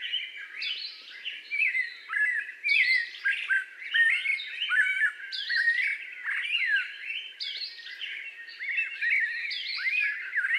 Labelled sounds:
Rufous-backed Thrush (Turdus rufopalliatus)